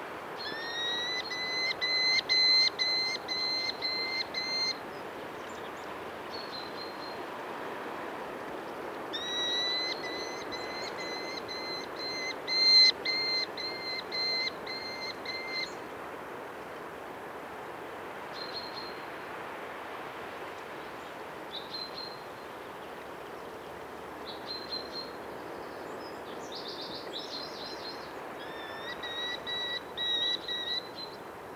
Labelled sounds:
Merlin (Falco columbarius)
- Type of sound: call